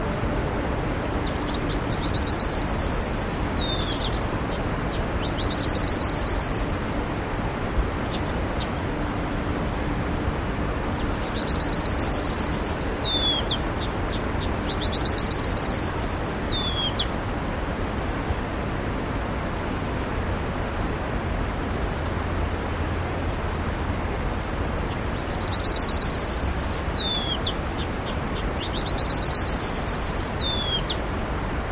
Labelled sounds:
Black-breasted Boatbill (Machaerirhynchus nigripectus)
- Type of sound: song
- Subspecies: saturatus
- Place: Tembagapura, Freeport, Papua, Indonesia
- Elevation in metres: 2400
- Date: 1997-02-02 08:50